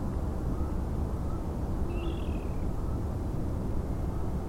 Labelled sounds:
Water Rail (Rallus aquaticus)
- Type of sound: nocturnal flight call
- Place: Fléron, Liège, Wallonie, Belgium
- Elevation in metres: 200
- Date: 2022-04-04 02:22